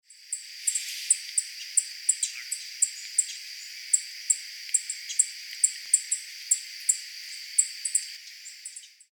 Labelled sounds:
Common Bush Tanager (Chlorospingus flavopectus)
- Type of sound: call
- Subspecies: ophthalmicus
- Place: Rio Manzinga, Orizaba, Mexico
- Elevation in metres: 1000
- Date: 2016-02-29 16:00